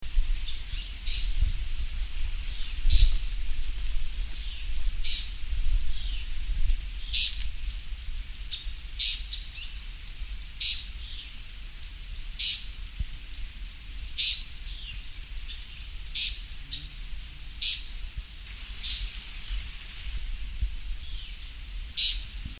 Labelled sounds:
Pale-browed Treehunter (Cichlocolaptes leucophrus)
- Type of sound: call
- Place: Reserva Biológica Estadual da Canela Preta, Botuverá Santa Catarina, Brazil
- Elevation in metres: 600
- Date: 2010-03-31 09:02